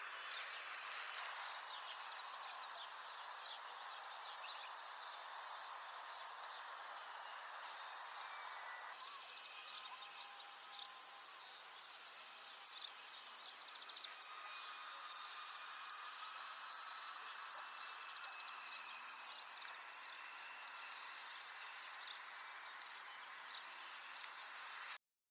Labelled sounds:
Zitting Cisticola (Cisticola juncidis)
- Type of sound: flight song
- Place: Sítio de Cabanas, São Vicente, Braga, Braga, Portugal
- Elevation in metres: 150
- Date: 2021-06-23 09:30